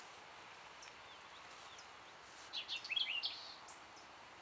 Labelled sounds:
White-eyed Vireo (Vireo griseus)
- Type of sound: song
- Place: Texas (near Corpus Christi), Nueces County, Texas, United States
- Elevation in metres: 0
- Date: 2016-03-30 09:30
- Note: Recording edited using High pass filter. Bird called continuously from thick vegetation